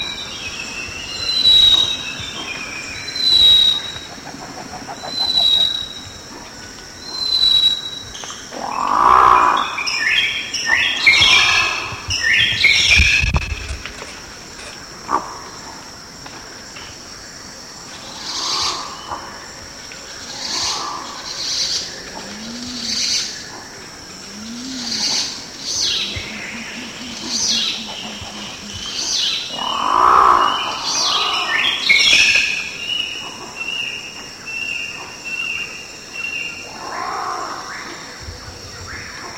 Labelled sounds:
White-tailed Monarch (Symposiachrus leucurus)
- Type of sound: song
- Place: Kai Besar, Indonesia
- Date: 1998-03-25
- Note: Previously published on AVoCet as AV5301. Certainty: 100%. ID determined by: not specifically indicated; recordist normally sees birds recorded and indicates if any question. GPS: Estimate from Google Earth. more shrill whistles followed by the agitated shimmering call of White-tailed Monarch